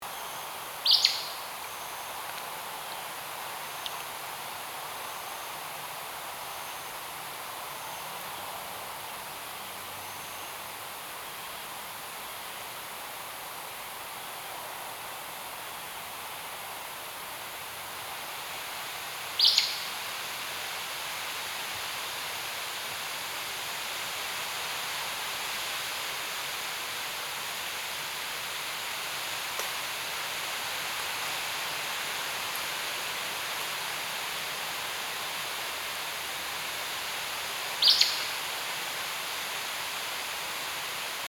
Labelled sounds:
Acadian Flycatcher (Empidonax virescens)
- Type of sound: call
- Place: Tama (near Burlington), Des Moines, Iowa, United States
- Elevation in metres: 220
- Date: 2022-07-24 08:30
- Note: About 20m away at deciduous forest bottomland with small creek